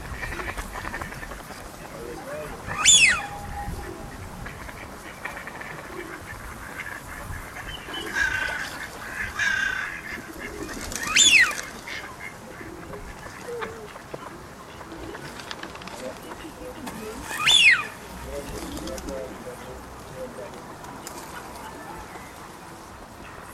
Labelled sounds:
Eurasian Wigeon (Mareca penelope)
- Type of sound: call